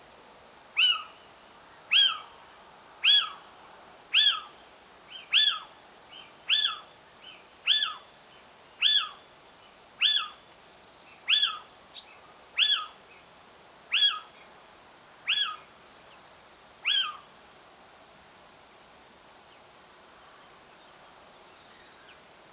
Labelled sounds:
Little Owl (Athene noctua)
- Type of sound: call, song
- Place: Villepreux, Yvelines, Île-de-France, France
- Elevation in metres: 80
- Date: 2020-03-24 05:00